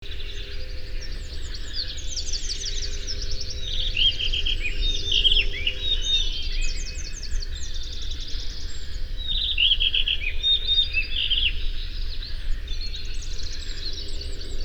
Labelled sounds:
Blue Rock Thrush (Monticola solitarius)
- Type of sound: song
- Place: Tierra de Sepúlveda (near Villar de Sobrepeña), Segovia, Castile and León, Spain
- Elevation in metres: 950
- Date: 2012-04-04 07:30